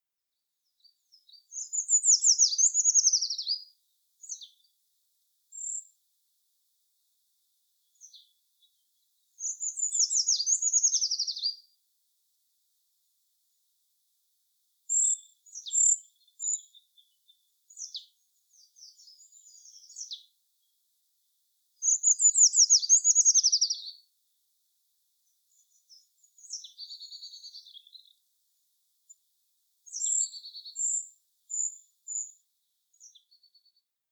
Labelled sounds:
Eurasian Treecreeper (Certhia familiaris)
- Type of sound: call, song
- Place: Neubois, Bas-Rhin, Grand Est, France
- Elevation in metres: 650
- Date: 2016-05-06 17:17